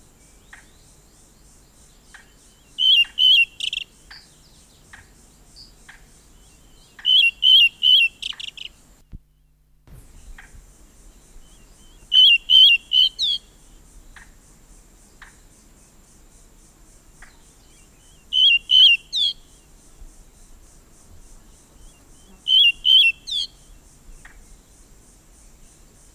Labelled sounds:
Kurrichane Thrush (Turdus libonyana)
- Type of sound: song